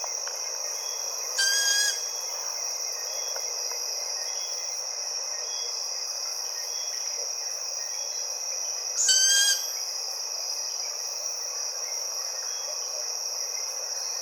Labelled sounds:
Jamaican Owl (Asio grammicus)
- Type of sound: begging call
- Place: Marshalls Pen, Mandeville, Jamaica
- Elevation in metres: 650
- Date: 2014-02-05 18:41
- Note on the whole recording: Juvenile begging from lower canopy of large tree. Adult periodically, and silently, returning with food (not during this recording), bringing in lizards and frogs. Juvenile capable of flight, though still very downy overall